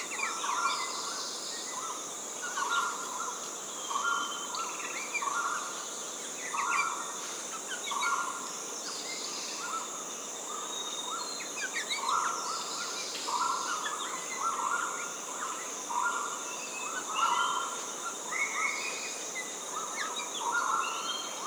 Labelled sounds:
White-cheeked Laughingthrush (Pterorhinus vassali)
- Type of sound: call